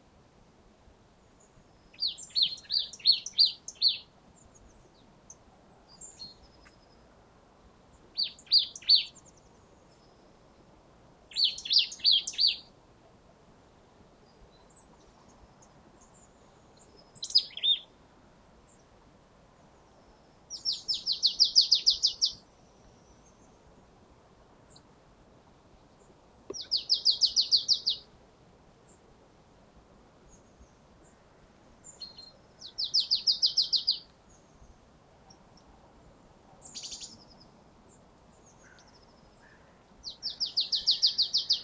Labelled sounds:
Marsh Tit (Poecile palustris)